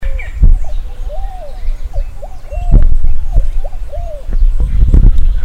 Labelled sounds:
Bare-eyed Pigeon (Patagioenas corensis)
- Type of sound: call
- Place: Albania (Guajira), Colombia
- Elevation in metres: 400
- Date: 2005-07-12 08:00